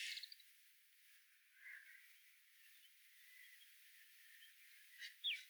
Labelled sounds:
Lapland Longspur (Calcarius lapponicus)
- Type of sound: call
- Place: Tafelbergheide, Huizen, Netherlands
- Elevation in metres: 30
- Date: 2019-09-15 08:03
- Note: Both calls recorded